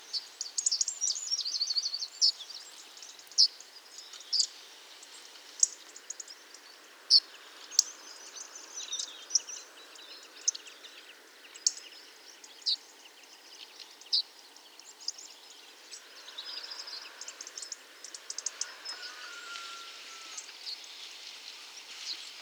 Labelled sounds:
Yellowhammer (Emberiza citrinella)
- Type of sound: flight call
- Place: Arrondissement de Quimper (near Cléden-Cap-Sizun), Finistere, Brittany, France
- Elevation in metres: 60
- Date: 2023-10-15 08:30